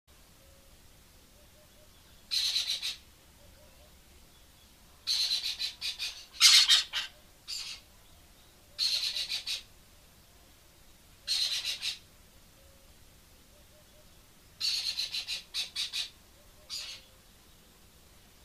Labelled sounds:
Lesser Kestrel (Falco naumanni)
- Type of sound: call, flight call
- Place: la lantejuela, sevilla, andalucía, Spain
- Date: 2016-03-17